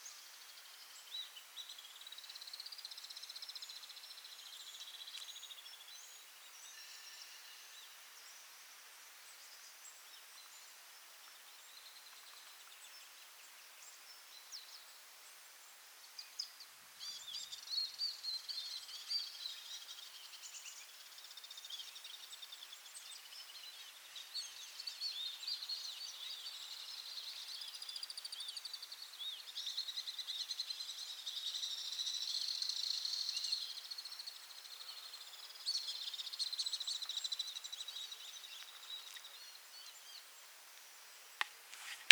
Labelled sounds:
Alpine Swift (Tachymarptis melba)
- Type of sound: call